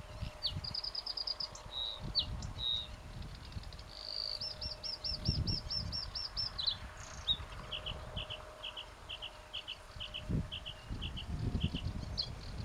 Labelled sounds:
Bluethroat (Luscinia svecica)